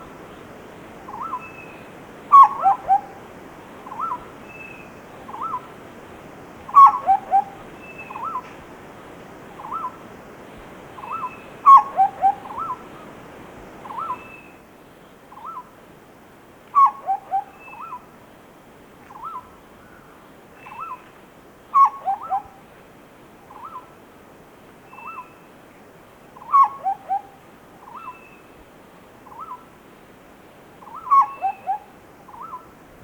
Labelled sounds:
Large Scimitar Babbler (Erythrogenys hypoleucos)
- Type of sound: song